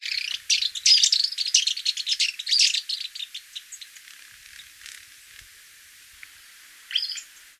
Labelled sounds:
Tufted Tit-Tyrant (Anairetes parulus)
- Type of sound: call
- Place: Carpish Tunnel, Huánuco, Peru
- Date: 2008-07-31 09:30
- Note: ID certainty 100%. (Archiv. tape 534 side A track 122 seq. A)